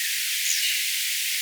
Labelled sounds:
Rock Martin (Ptyonoprogne fuligula)
- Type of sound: call
- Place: Suni camp, Chita Forest, southern Udzungwa Scarp, Tanzania
- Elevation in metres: 1502
- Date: 2019-07-10 17:01